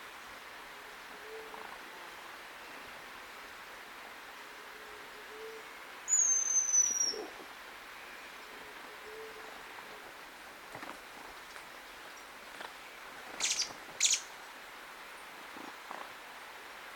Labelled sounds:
Maroon-belted Chat-Tyrant (Ochthoeca thoracica)